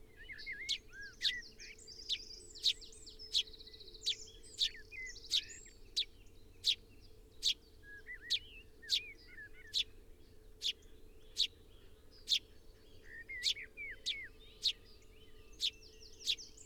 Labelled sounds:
Eurasian Tree Sparrow (Passer montanus)
- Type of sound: call